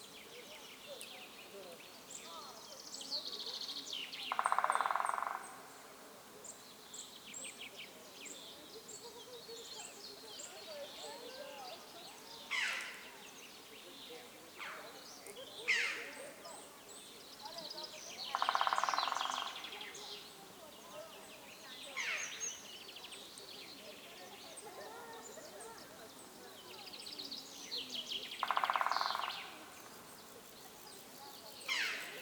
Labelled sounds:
Great Spotted Woodpecker (Dendrocopos major)
- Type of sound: drumming